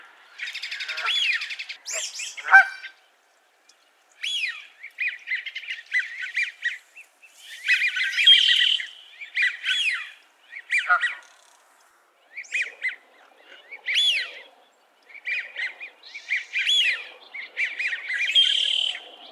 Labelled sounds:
Eurasian Wigeon (Mareca penelope)
- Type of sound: call
- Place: Seattle, King County, Washington, United States
- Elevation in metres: 10
- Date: 2016-02-13 09:00
- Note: Single bird with a flock of about 20 American Wigeons in a small fresh water pond. The recording was cleaned up with a high pass and noise filter and the intervals between calls were shortened